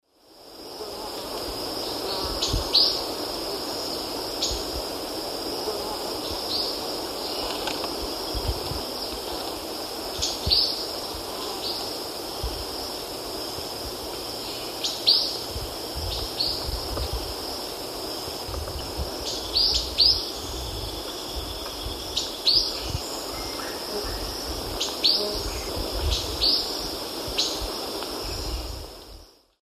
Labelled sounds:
White-winged Tanager (Piranga leucoptera)
- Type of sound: call
- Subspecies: ardens
- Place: Morona-Santiago: w-slope Cord. de Cutucú, Ecuador
- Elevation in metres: 1700
- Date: 2002-08-19 09:00